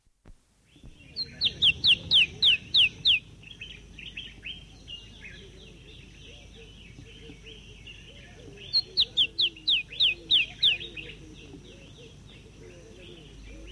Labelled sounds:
Splendid Sunbird (Cinnyris coccinigastrus)
- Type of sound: song
- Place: Legon Hill, University of Ghana, Ghana
- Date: 1975-06-25